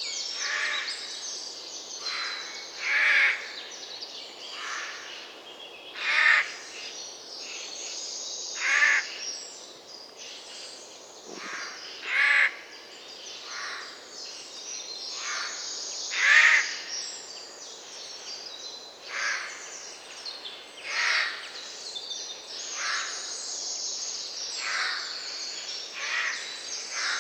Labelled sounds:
Eurasian Jay (Garrulus glandarius)